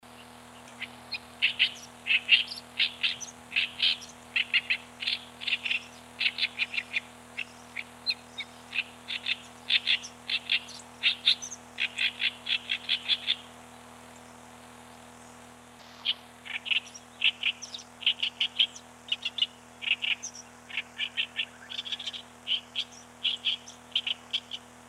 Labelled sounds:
Oriental Reed Warbler (Acrocephalus orientalis)
- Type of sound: song
- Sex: male
- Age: adult
- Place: Komsomolsky District, Khabarovsk Krai, Russian Federation
- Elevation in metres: 20
- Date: 1994-05-25 11:30